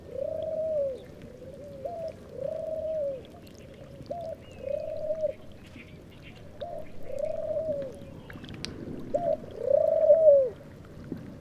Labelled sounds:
African Collared Dove (Streptopelia roseogrisea)
- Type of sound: song
- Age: adult
- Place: Sabya, Jazan Province, Saudi Arabia
- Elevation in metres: 0
- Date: 2024-02-29 09:30